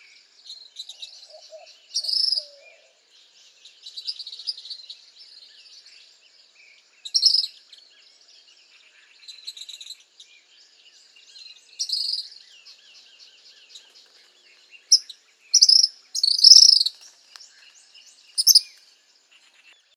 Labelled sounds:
Tropical Kingbird (Tyrannus melancholicus)
- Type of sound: call